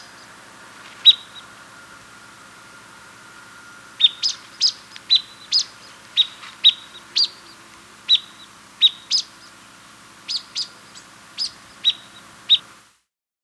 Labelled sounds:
Bar-throated Minla (Actinodura strigula)